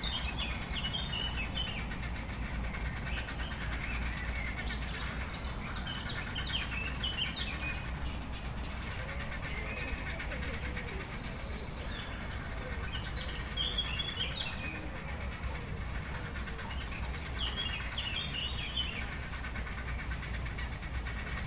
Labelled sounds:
Grey Heron (Ardea cinerea)